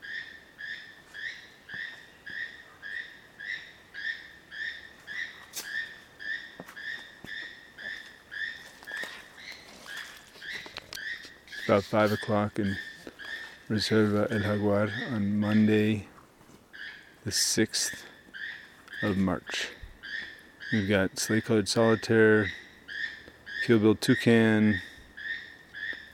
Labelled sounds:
Keel-billed Toucan (Ramphastos sulfuratus)
- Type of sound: song